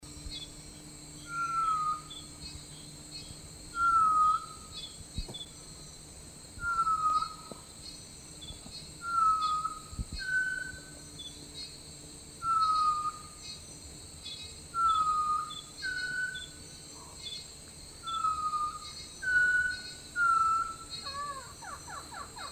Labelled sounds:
Tawny-faced Quail (Rhynchortyx cinctus)
- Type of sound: song
- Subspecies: australis
- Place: 30km SE San Lorenzo, Esmeraldas, Ecuador
- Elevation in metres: 120
- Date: 1997-07-26 18:20
- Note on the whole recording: Possibly the chortle at the end of the long series may be from the female, with the male giving the whistles. Low in understory for forest. Not seen; response to whistled imitation?